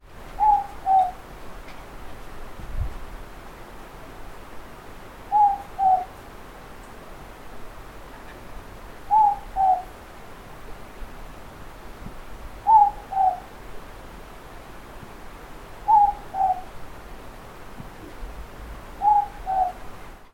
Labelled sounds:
Morepork (Ninox novaeseelandiae)
- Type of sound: song
- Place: Marlborough District, Marlborough, New Zealand
- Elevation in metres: 10
- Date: 2020-11-14 04:30